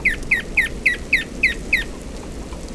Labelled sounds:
Serra Antwren (Formicivora serrana)
- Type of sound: call
- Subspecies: littoralis
- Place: Tucuns, Armação dos Búzios, Rio de Janeiro, Brazil
- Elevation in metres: 0
- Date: 2020-11-19 11:00